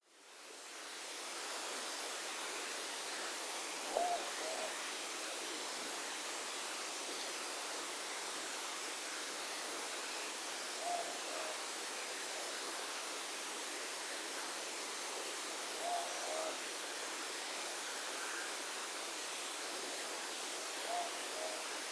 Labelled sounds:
Australian Boobook (Ninox boobook)
- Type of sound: song
- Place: Musgrave Roadhouse, Queensland, Australia
- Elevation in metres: 80
- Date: 2013-07-26 03:00
- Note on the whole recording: Recorded from the tent at Mushgrave Roadhouse, Cape York. Recorded with HTC One V smartphone, hence the rather poor recording. Recording modified: high-pass filter (< 300 Hz), noise removal (about 12 dB), amplifying